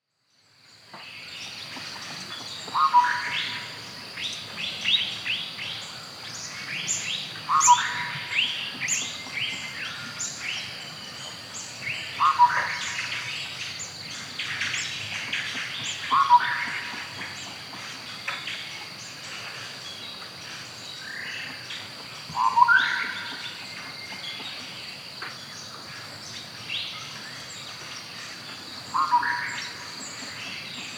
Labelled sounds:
White-browed Scimitar Babbler (Pomatorhinus schisticeps)
- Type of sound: call
- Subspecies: difficilis
- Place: Thikhong Substation, Thung Yai Naresuan Wildlife Sanctuary, Thailand
- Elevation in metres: 800
- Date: 2017-12-09 08:30